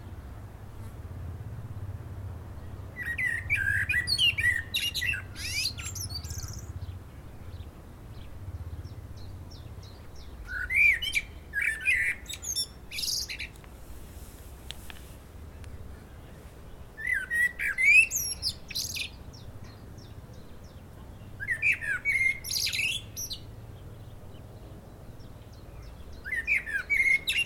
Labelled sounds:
Common Blackbird (Turdus merula)
- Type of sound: song